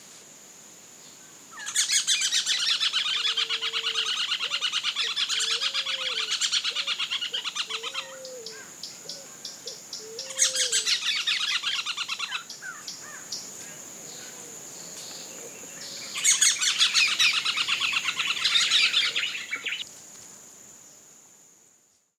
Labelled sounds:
Rusty-backed Spinetail (Cranioleuca vulpina)
- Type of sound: duet
- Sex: female, male
- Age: adult
- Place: Parque Nacional de Ilha Grande, São Jorge do Patrocínio, Paraná., Brazil
- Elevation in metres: 380
- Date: 2020-08-30 09:30